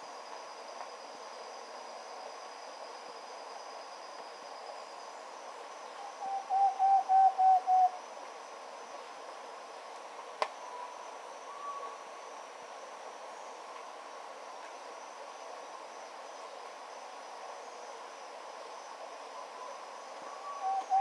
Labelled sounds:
Thrush-like Antpitta (Myrmothera campanisona)
- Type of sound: song